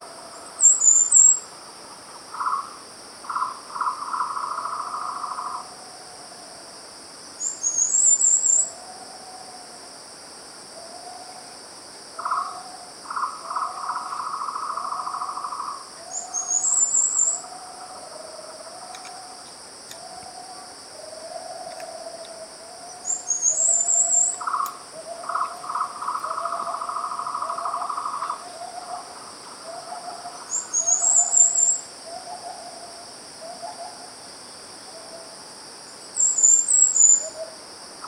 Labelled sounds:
Sunda Warbler (Phylloscopus grammiceps)
- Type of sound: song
- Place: Gede Pangrango National Park, West Java Province, Java, Indonesia
- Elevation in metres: 1900
- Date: 2009-08-20 11:42